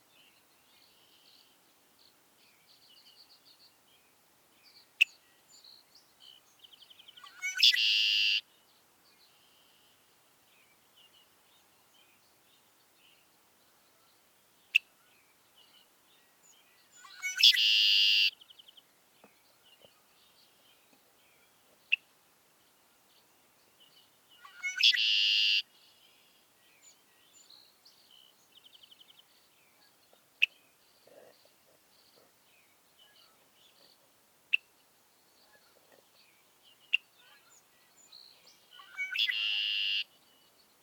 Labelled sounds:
Red-winged Blackbird (Agelaius phoeniceus)